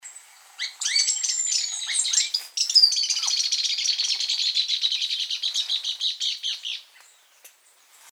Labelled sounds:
Russet-mantled Softtail (Thripophaga berlepschi)
- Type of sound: song
- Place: Above Leimebamba, Amazonas dept., Peru
- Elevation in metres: 3200
- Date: 2013-06-15 06:30
- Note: Response to playback from a pair of birds about 3-5m up in understory of temperate cloudforest